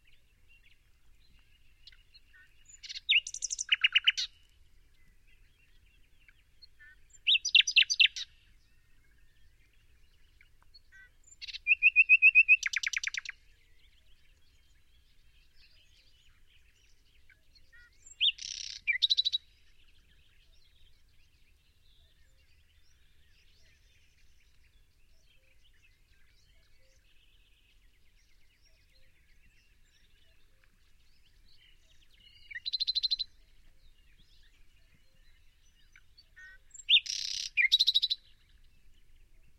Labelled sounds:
Common Nightingale (Luscinia megarhynchos)
- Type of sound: song